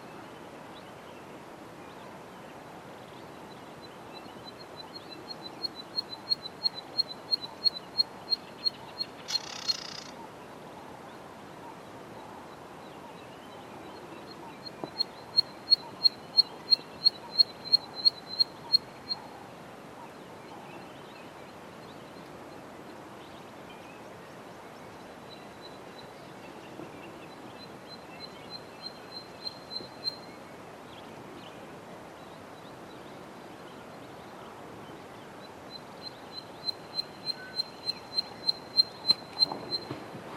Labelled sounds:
Neddicky (Cisticola fulvicapilla)
- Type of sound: call